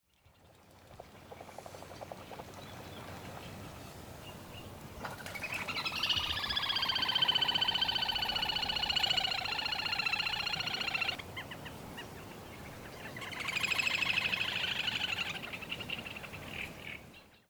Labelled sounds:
Little Grebe (Tachybaptus ruficollis)
- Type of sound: song
- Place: Sentina Natural Regional Reserve, San Benedetto del Tronto, AP, Italy
- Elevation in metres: 0
- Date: 2017-05-04 13:30
- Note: In the reed bed, performed by a pair